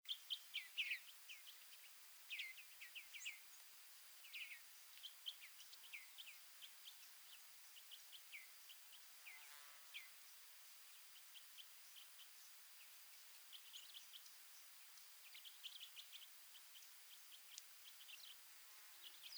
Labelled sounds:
Red Crossbill (Loxia curvirostra)
- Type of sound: flight call
- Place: Crest Trail, Chiricahua Mountains, United States
- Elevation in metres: 2700
- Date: 2013-10-21 10:29
- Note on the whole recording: now 3 or 4 birds, delayed resp to NPO fuss, starting with flight calls given perched, then took off calling, meanwhile one remaining bird (not an adult male) started giving loud flight calls while perched and stayed perched, eventually going silent; this is recording No 2, 2nd, the prior having perched calls in resp to owl whistles